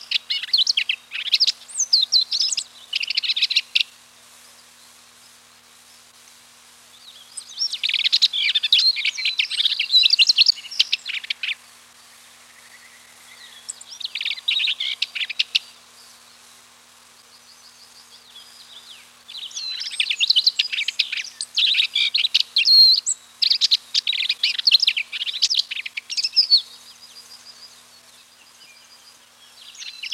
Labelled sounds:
Lesser Whitethroat (Curruca curruca)
- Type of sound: song